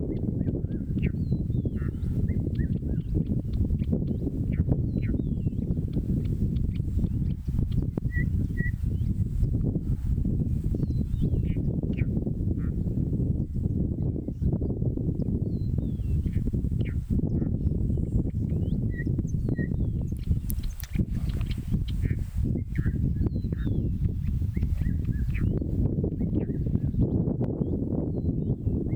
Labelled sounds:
Chinspot Batis (Batis molitor)
- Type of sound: call